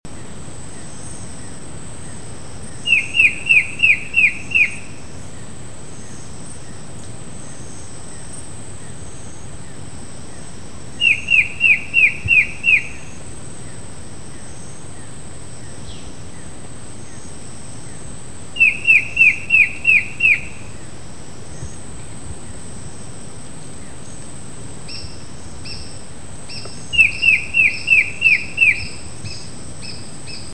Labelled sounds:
Black-headed Antbird (Percnostola rufifrons)
- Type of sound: song
- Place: Saracá-Taquera National Forest, Porto Trombetas, PA, Brazil
- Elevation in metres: 150
- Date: 2008-06-08